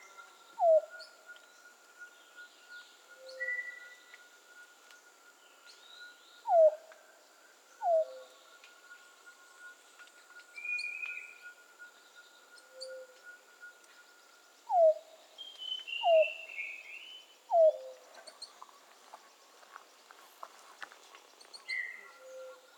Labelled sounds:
Amazonian Antpitta (Hylopezus berlepschi)
- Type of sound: song